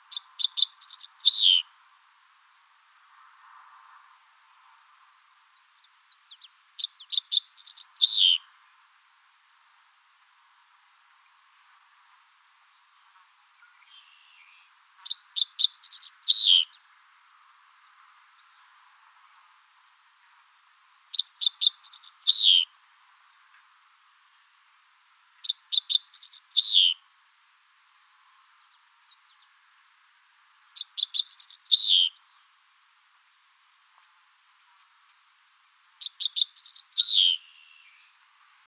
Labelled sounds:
Dickcissel (Spiza americana)
- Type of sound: song